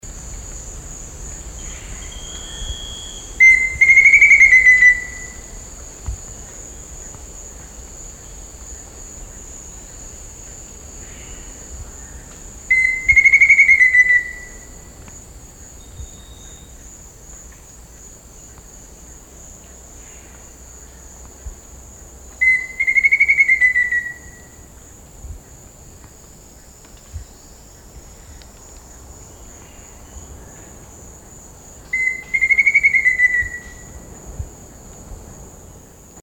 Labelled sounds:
Black-faced Antthrush (Formicarius analis)
- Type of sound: song
- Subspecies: zamorae
- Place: Orellana: 'Maxus' road km 37 (27 km SSE Pompeya), Ecuador
- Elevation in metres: 250
- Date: 1994-11-03